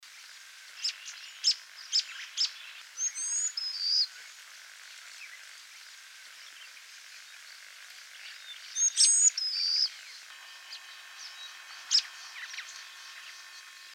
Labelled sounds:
Cut-throat Finch (Amadina fasciata)
- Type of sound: call
- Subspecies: alexanderi
- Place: Baringo Cliffs, Lake Baringo, Kenya
- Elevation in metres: 1000
- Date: 2018-11-20 09:02